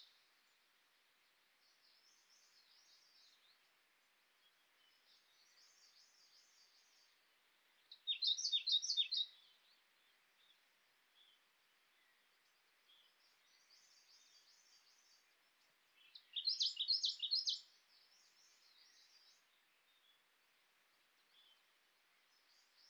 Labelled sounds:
Alström's Warbler (Phylloscopus soror)
- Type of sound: song